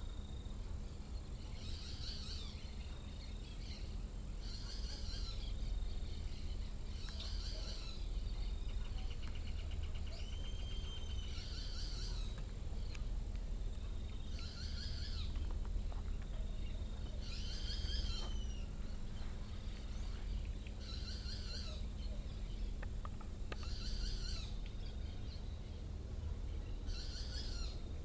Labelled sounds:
Boat-billed Flycatcher (Megarynchus pitangua)
- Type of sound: song